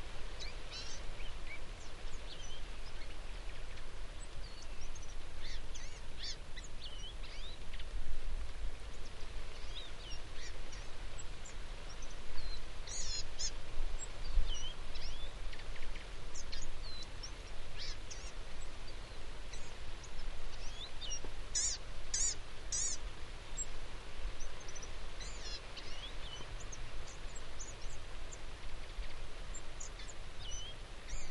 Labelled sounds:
Blue-grey Gnatcatcher (Polioptila caerulea)
- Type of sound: song